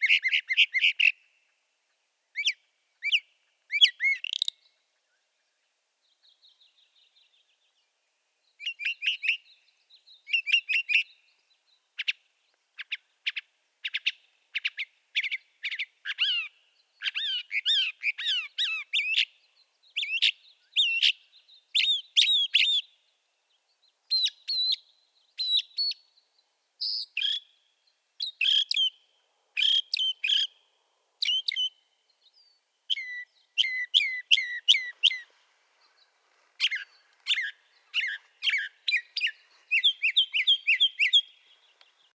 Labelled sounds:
Northern Mockingbird (Mimus polyglottos)
- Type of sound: song